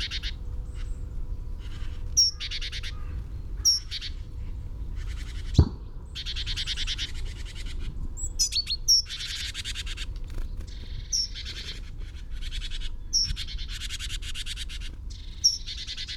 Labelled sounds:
Great Tit (Parus major)
- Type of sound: call